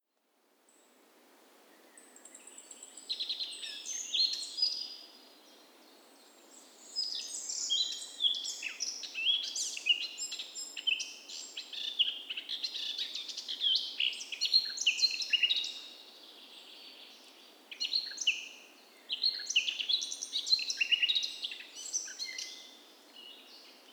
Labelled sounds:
Eurasian Blackcap (Sylvia atricapilla)
- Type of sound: imitation, song, mimicry/imitation
- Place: Gmina Wyry (near Tychy), Powiat mikołowski, śląskie, Poland
- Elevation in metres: 260
- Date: 2020-06-29 19:55